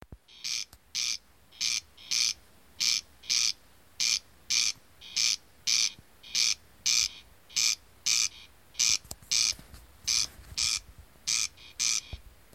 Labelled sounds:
Corn Crake (Crex crex)
- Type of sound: song
- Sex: male
- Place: Orlické Záhoří, Rychnov nad Kněžnou District, Hradec Králové Region, Czech Republic
- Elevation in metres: 700
- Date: 2016-06-27 00:00